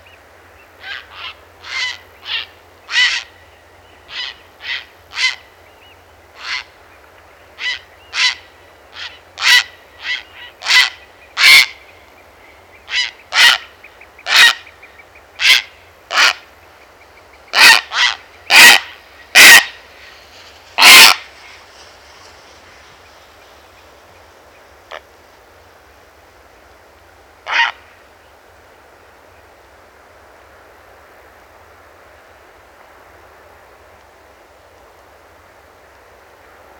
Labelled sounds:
Grey Heron (Ardea cinerea)